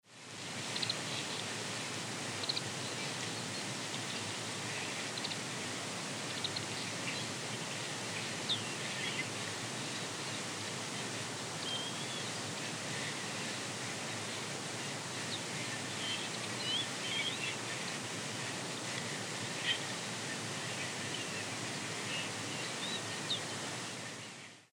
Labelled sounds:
Lapland Longspur (Calcarius lapponicus)
- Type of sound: call
- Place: Sweden Hjälstaviken, Uppland, Sweden
- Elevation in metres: 50
- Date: 2012-09-13 07:15